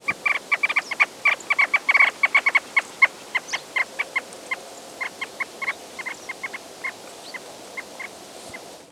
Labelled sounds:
Pallas's Sandgrouse (Syrrhaptes paradoxus)
- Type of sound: flight call
- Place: 大宁水库及其东部永定河废弃河道, Beijing, China
- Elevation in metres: 60
- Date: 2022-11-13 11:18
- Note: a flock of six flying overhead